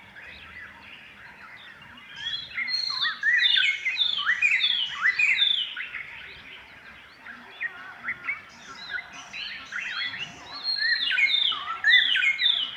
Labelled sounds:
White-browed Robin-Chat (Cossypha heuglini)
- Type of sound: song